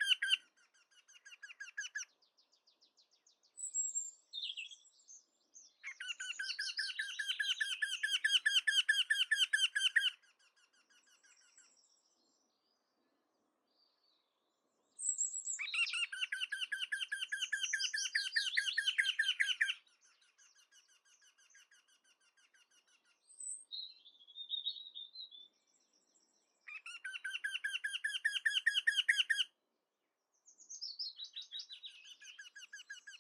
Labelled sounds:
Eurasian Wryneck (Jynx torquilla)